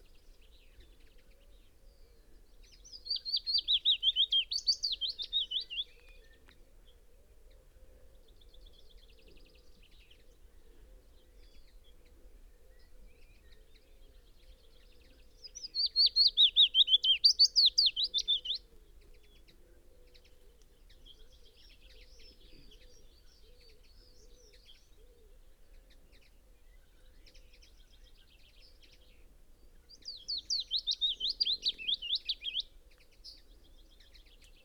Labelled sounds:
Willow Warbler (Phylloscopus trochilus)
- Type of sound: song